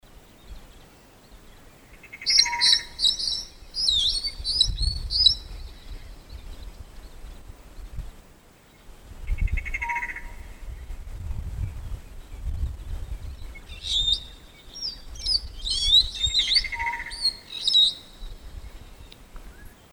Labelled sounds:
Meyer's Parrot (Poicephalus meyeri)
- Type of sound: call
- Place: Mahango National Park, Kavango, Namibia
- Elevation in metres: 1000
- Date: 2013-11-08 07:00